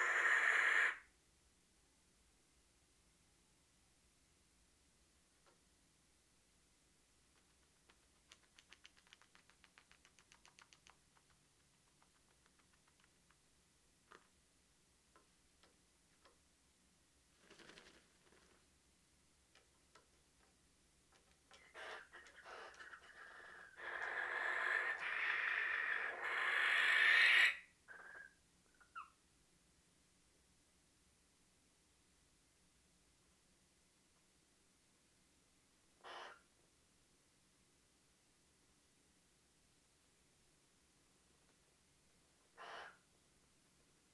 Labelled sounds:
Western Barn Owl (Tyto alba)